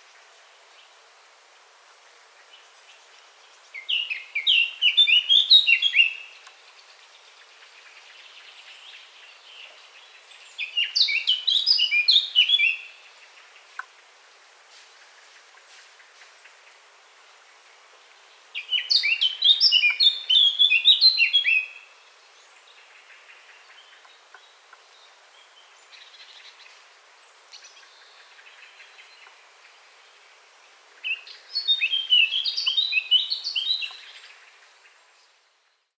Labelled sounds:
Eurasian Blackcap (Sylvia atricapilla)
- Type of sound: song